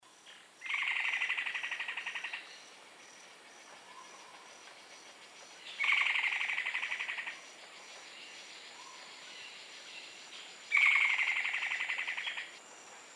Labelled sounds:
Goeldi's Antbird (Percnostola goeldii)
- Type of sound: alarm call
- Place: Rio Chandless, Parque Estadual Chandless, Manoel Urbano, Acre, Brazil
- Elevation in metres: 200
- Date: 2008-02-17 12:00
- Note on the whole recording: DCB 603-10